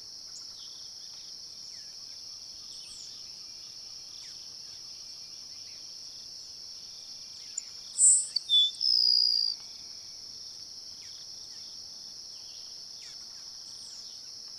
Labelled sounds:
Grassland Sparrow (Ammodramus humeralis)
- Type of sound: song